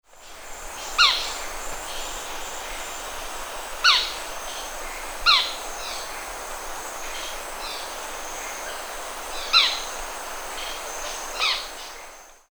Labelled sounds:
Saffron-crested Tyrant-Manakin (Neopelma chrysocephalum)
- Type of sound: chamado
- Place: Aldeia Mari-Mari, Brazil
- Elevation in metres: 75
- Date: 2018-11-17 15:35